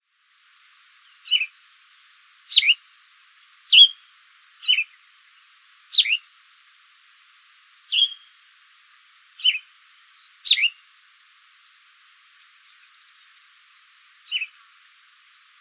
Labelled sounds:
Grey Vireo (Vireo vicinior)
- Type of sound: song
- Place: Utah Hill, Washington County, Utah, United States
- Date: 2011-05-21 08:09
- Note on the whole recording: Heavily edited to reduce wind noise